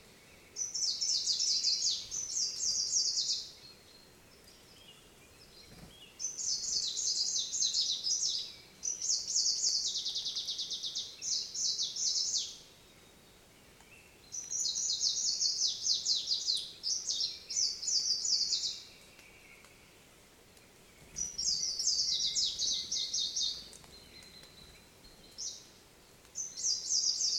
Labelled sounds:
Greenish Warbler (Phylloscopus trochiloides)
- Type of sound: song